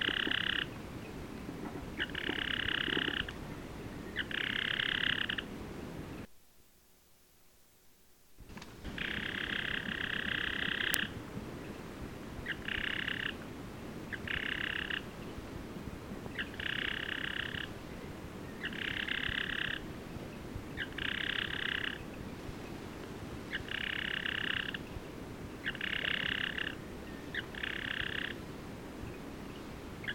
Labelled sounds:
Paramo Tapaculo (Scytalopus opacus)
- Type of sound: song